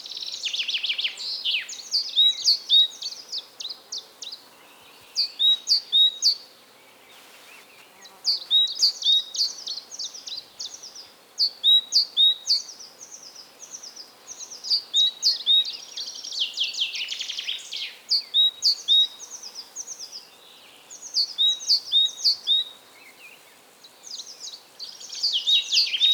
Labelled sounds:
Great Tit (Parus major)
- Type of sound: song